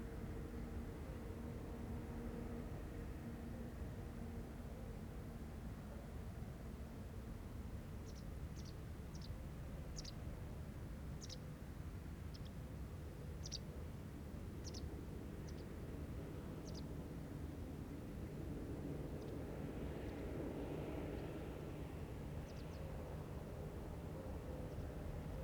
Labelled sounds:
White Wagtail (Motacilla alba)
- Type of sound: call
- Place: Gmina Rydzyna (near Dąbcze), leszczyński, Wielkopolskie, Poland
- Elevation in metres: 90
- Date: 2019-08-28 07:09
- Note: Small water reservoir (ca. 40 ha) close to small city. Recorder Zoom H1. No edit